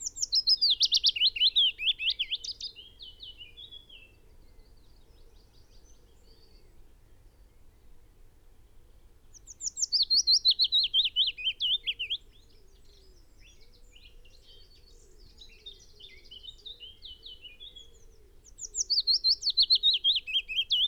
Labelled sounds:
Willow Warbler (Phylloscopus trochilus)
- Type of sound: song